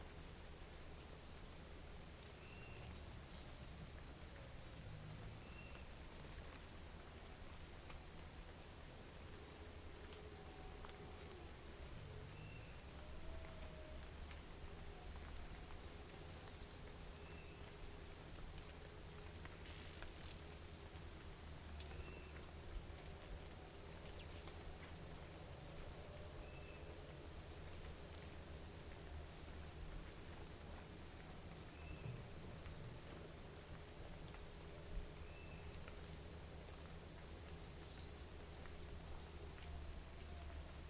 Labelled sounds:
Black-headed Hemispingus (Pseudospingus verticalis)
- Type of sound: call
- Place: PNN Chingaza, sector Palacio, Colombia
- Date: 2005-07-06 8:30
- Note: bandada